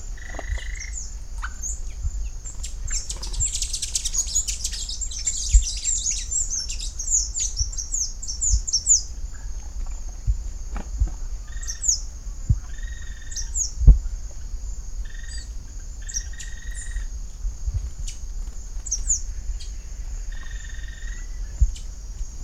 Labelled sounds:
Chestnut-vented Conebill (Conirostrum speciosum)